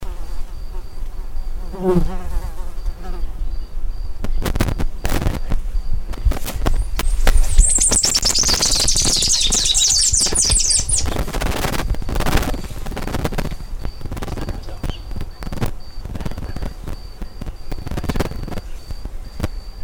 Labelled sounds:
Yellow-headed Brushfinch (Atlapetes flaviceps)
- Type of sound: song
- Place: Apia, Reserva Forestal de AguaBonita (Risaralda), Colombia
- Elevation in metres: 1780
- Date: 2012-07-24 09:44